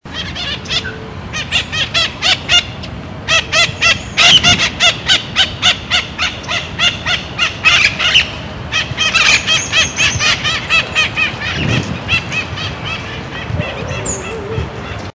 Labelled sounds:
White-eyed Parakeet (Psittacara leucophthalmus)
- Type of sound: call
- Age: adult
- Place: Vargem Grande - Teresópolis - RJ, Brazil
- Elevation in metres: 900
- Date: 2005-08-07 08:30